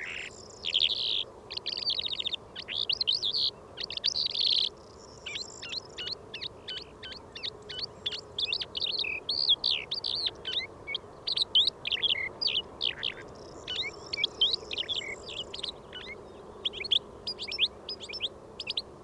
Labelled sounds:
Calandra Lark (Melanocorypha calandra)